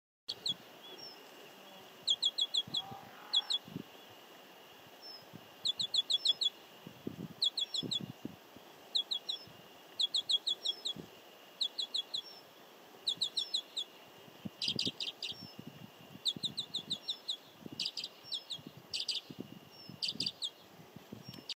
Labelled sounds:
Alpine Accentor (Prunella collaris)
- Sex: male
- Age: adult
- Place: sichuan, China
- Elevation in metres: 4200
- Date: 2023-08-09 13:00